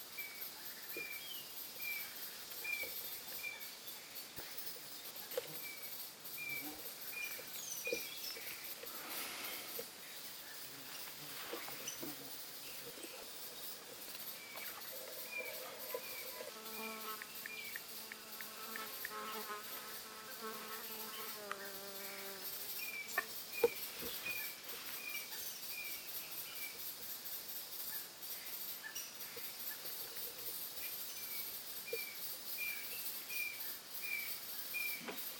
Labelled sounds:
Sclater's Antwren (Myrmotherula sclateri)
- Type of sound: song
- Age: adult
- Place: Sinop, Cascalheiras - Mato Grosso, Brazil
- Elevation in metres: 340
- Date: 2022-09-18 10:00
- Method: in the hand